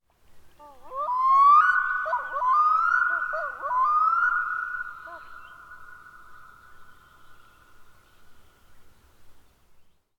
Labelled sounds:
Black-throated Loon (Gavia arctica)
- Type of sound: call
- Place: Inari, Pohjois-Lappi, Lapland, Finland
- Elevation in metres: 120
- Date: 2013-07-02 06:00